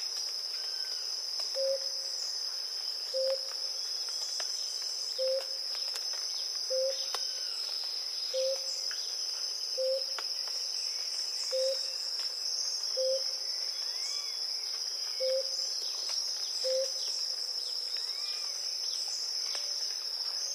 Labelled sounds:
Blue Ground Dove (Claravis pretiosa)
- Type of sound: song